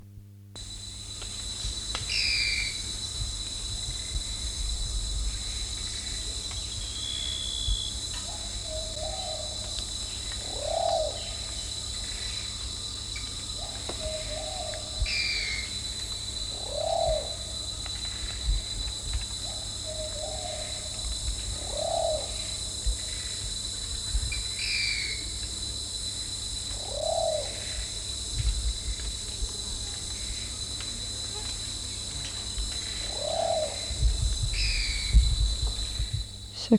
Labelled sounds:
Plumbeous Pigeon (Patagioenas plumbea)
- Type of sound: call
- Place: Yasuni Research Station, Ecuador
- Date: 2001-09-27 08:10
- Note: Response to playback. Bird approached on playback. series of secondary call given by one of pair. Habitat: Evergreen lowland forest, Terra firme forest, Ridge-top. Ref: EC03A420